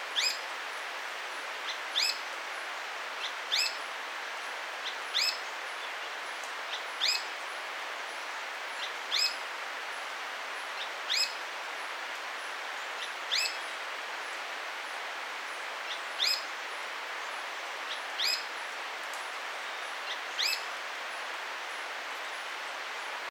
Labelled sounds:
Azara's Spinetail (Synallaxis azarae)
- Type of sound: song